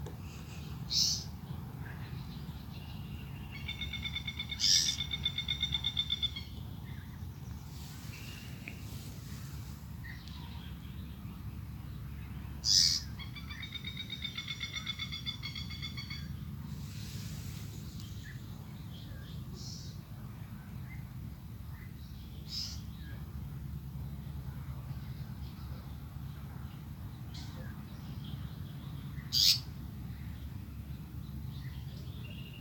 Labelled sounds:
Broad-billed Flycatcher (Myiagra ruficollis)
- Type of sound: call
- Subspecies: mimikae
- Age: adult
- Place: Nightcliff, Darwin Municipality, Northern Territory, Australia
- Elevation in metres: 10
- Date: 2021-07-05 18:26
- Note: raspy notes